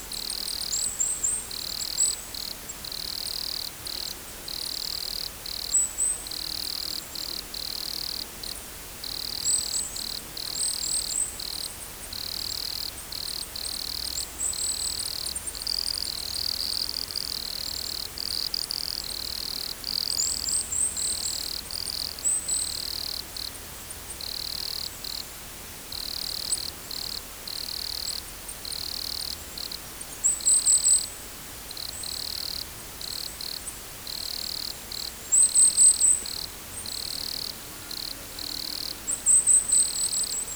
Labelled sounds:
Wood Cricket (Nemobius sylvestris)
- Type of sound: calling song